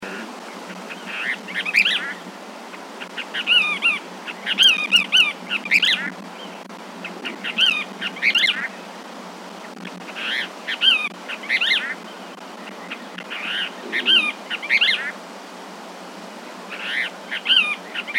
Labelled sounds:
Cassin's Kingbird (Tyrannus vociferans)
- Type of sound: song
- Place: 14 NE of Trinidad (Model) along US 350, Las Animas County, Colorado, United States
- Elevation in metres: 1700
- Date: 2013-06-11 05:05